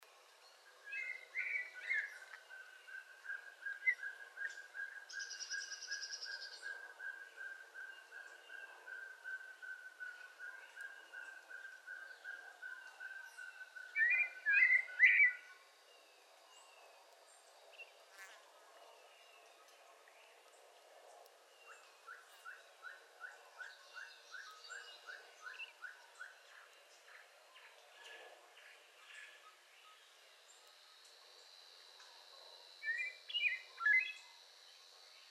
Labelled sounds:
Rufous-backed Thrush (Turdus rufopalliatus)
- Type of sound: song
- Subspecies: rufopalliatus
- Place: Cañón Cieneguilla, Alamos, Sonora, MX, Mexico
- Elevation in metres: 400
- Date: 2018-07-22 07:44
- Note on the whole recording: different from any individual recorded earlier; intermittent shorter songs after a period of fairly steady song